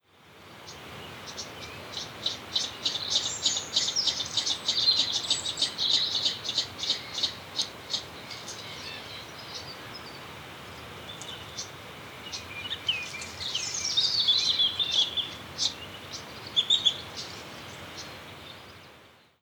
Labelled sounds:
Northern Shoveler (Spatula clypeata)
- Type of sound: call
- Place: Fårskäret, Nordmaling Municipality, Västerbottens län, Sweden
- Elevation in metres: 0
- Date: 2022-05-07 18:00